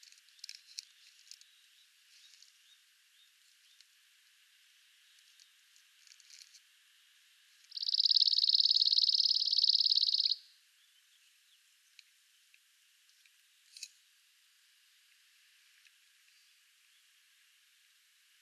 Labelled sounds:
Chipping Sparrow (Spizella passerina)
- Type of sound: song